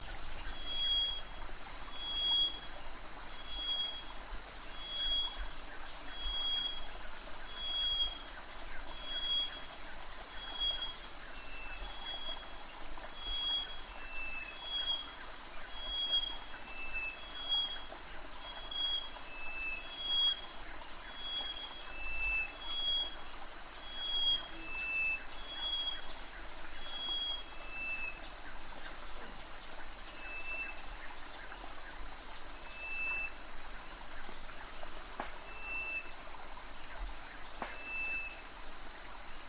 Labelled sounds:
Black-faced Rufous Warbler (Bathmocercus rufus)
- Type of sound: Song
- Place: Bwindi-Impenetrable National Park, Buhoma, Uganda
- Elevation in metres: 1550
- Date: 2012-05-03
- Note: Response to whistled imitation of its song. Bird seen